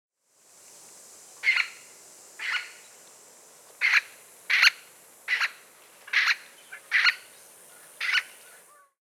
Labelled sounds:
Hornbill Friarbird (Philemon yorki)
- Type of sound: call
- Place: Bramston Beach, Cairns Regional, Queensland, Australia
- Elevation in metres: 0
- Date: 2020-01-20 09:00